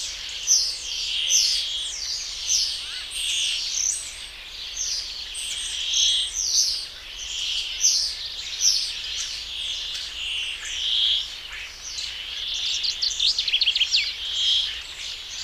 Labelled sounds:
Brambling (Fringilla montifringilla)
- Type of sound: song